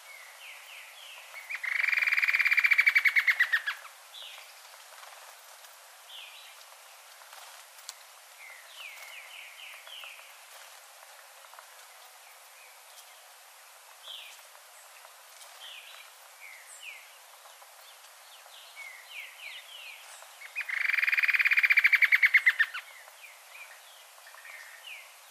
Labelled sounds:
Black-capped Antwren (Herpsilochmus atricapillus)
- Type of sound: song
- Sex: male
- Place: Caraca Monastery, Minas Gerais, Brazil
- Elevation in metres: 1300
- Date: 2016-09-22 09:30